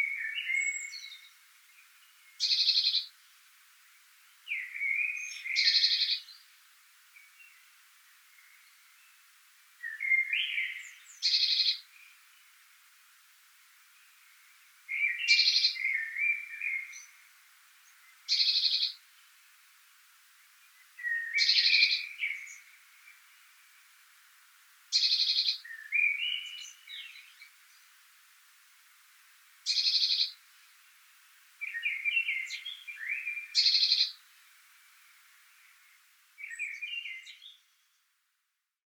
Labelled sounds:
Eurasian Blue Tit (Cyanistes caeruleus)